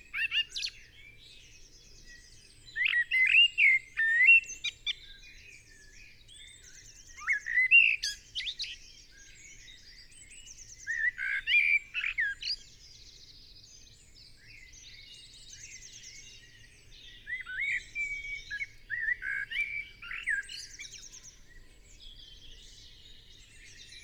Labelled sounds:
Common Blackbird (Turdus merula)
- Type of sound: song